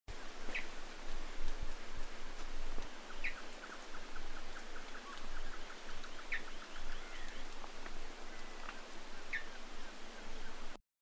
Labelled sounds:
Black-chested Tyrant (Taeniotriccus andrei)
- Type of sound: song
- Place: Garimpinho, Araguaína, TO, Brazil
- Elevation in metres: 190
- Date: 2013-11-17 09:30